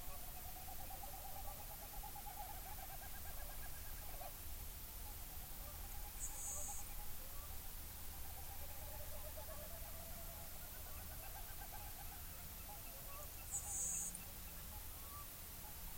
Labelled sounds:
Wilson's Snipe (Gallinago delicata)